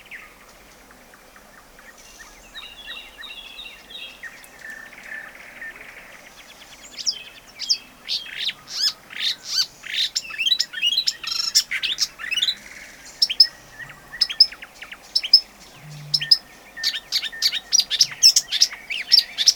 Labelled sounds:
Marsh Warbler (Acrocephalus palustris)
- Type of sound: song